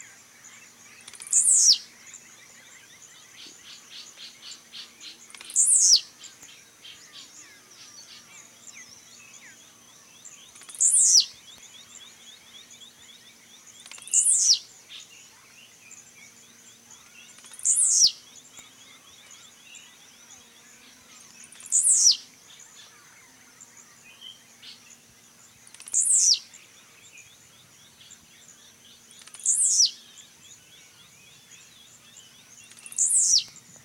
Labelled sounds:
Blue-black Grassquit (Volatinia jacarina)
- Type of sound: song
- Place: Villa Lola area, Bolivar, Venezuela
- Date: 2002-07-24 06:30
- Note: ID certainty 100%. (Archiv. tape 151 side B track 40 seq. B)